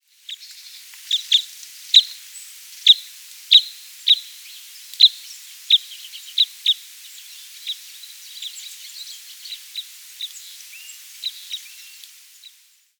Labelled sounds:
Red Crossbill (Loxia curvirostra)
- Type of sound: flight call
- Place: Tromsdalen, Verdal, Nord-Trøndelag, Norway
- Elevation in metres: 260
- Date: 2016-02-09 13:00